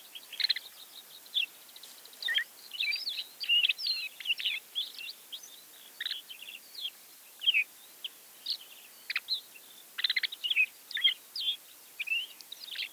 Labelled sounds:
Lapland Longspur (Calcarius lapponicus)
- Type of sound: song